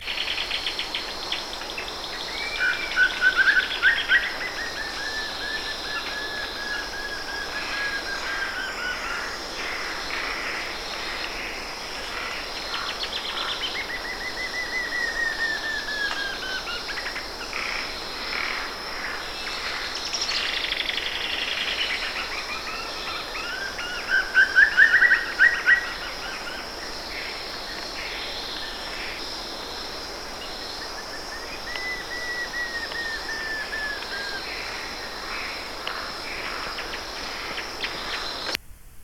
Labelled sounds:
Plain-brown Woodcreeper (Dendrocincla fuliginosa)
- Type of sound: song
- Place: Lower escalera, Bolivar, Venezuela
- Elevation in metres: 200
- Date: 2002-08-02 07:30
- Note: ID certainty 100%. (Archiv. tape 158 side A track 19 seq. B)